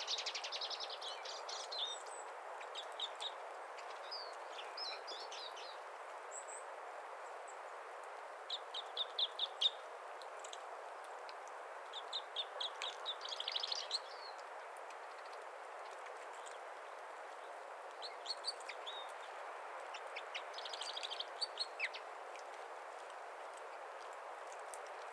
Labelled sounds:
Two-barred Crossbill (Loxia leucoptera)
- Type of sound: song